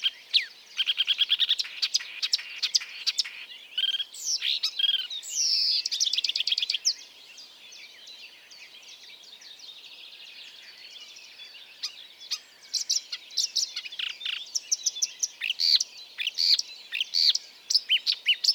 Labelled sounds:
Marsh Warbler (Acrocephalus palustris)